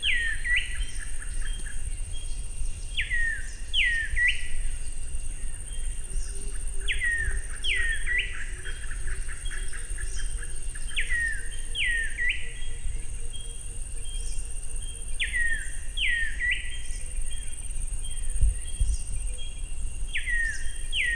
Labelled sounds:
African Emerald Cuckoo (Chrysococcyx cupreus)
- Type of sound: song